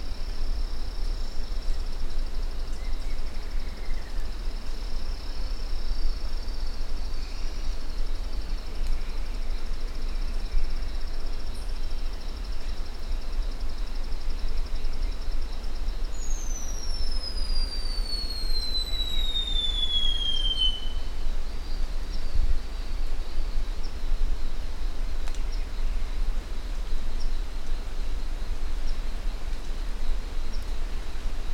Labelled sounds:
Sharpbill (Oxyruncus cristatus)
- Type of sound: song